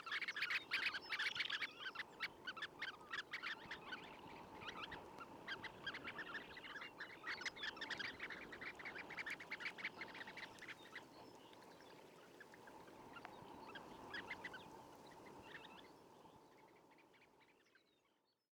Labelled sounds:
Red Phalarope (Phalaropus fulicarius)